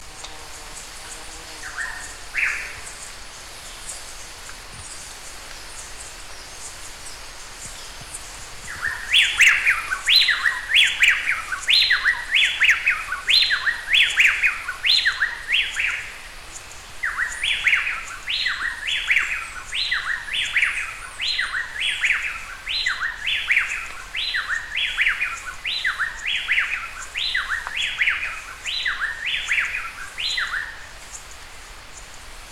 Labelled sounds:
Plain-tailed Wren (Pheugopedius euophrys)
- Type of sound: song
- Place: Huacamayos ridge, Napo 2000 -, Ecuador
- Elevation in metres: 2200
- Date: 2006-02-13 08:30